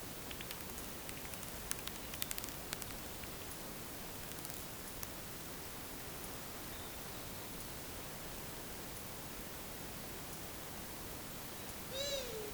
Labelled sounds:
Long-eared Owl (Asio otus)
- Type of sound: song